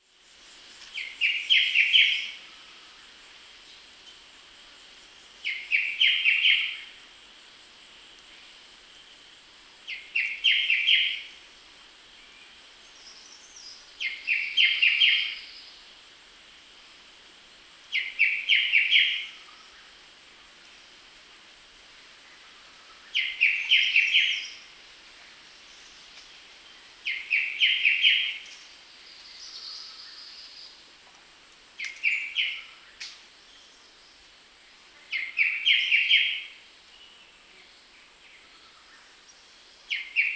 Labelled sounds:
Blyth's Shrike-babbler (Pteruthius aeralatus)
- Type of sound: song
- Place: Doi Pha Hom Pok National Park (Doi Lang East), Thailand
- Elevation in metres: 1800
- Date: 2016-03-05 08:30